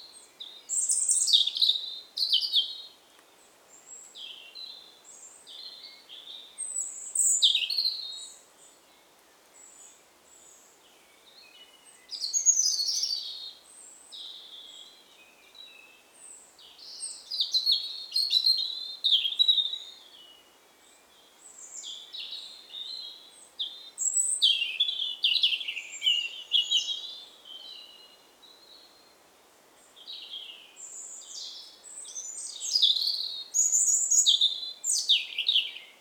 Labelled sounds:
European Robin (Erithacus rubecula)